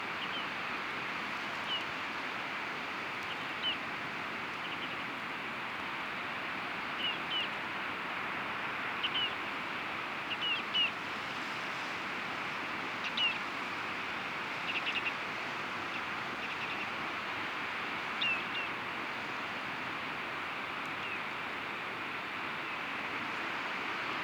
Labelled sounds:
Ruddy Turnstone (Arenaria interpres)
- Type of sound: nocturnal flight call
- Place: Île-de-Sein, Finistère, Bretagne, France
- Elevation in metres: 0
- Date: 2019-10-09 01:00